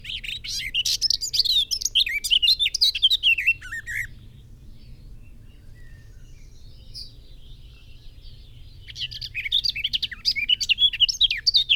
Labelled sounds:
Garden Warbler (Sylvia borin)
- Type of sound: song
- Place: Ryedale District (near West Lutton), North Yorkshire, England, United Kingdom
- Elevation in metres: 90
- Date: 2018-05-12 06:45